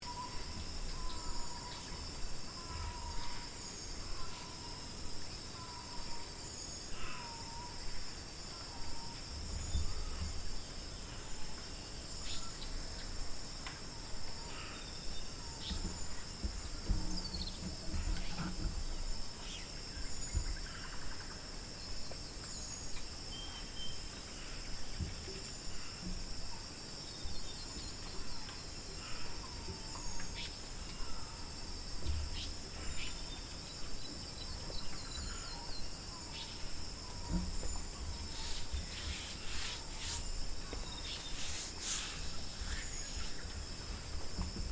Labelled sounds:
Olivaceous Flycatcher (Muscicapa olivascens)
- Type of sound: call
- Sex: male
- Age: adult
- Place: Lobeke National Park, Petite savanna, Cameroon
- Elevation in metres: 420
- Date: 2019-03-13 08:00
- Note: Heard on forest interior near a small perch from understory. High pitch call at regular intervals of three seconds starting at 1:03 seconds.. Also in background loud, hornbill. Recording distance was 15 meters for me